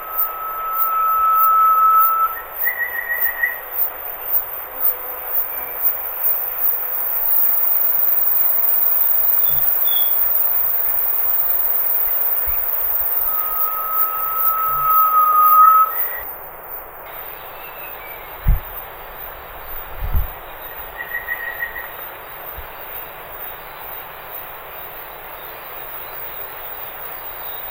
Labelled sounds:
Black-crowned Pitta (Erythropitta ussheri)
- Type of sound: song